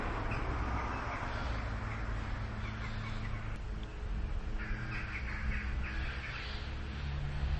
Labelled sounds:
Western Jackdaw (Coloeus monedula)
- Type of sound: alarm call, call
- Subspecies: spermologus
- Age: adult
- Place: Gmina Kęty (near Kęty), Powiat oświęcimski, Małopolskie, Poland
- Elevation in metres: 280
- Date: 2021-05-28 12:50
- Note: birds in colony, attacking jays on nearby trees. cuts from longer recording